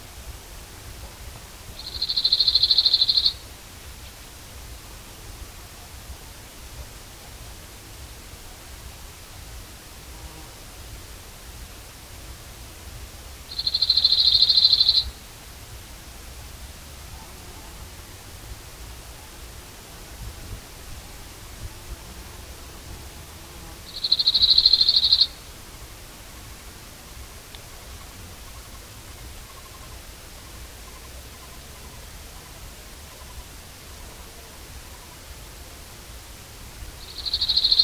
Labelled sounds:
Cirl Bunting (Emberiza cirlus)
- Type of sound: song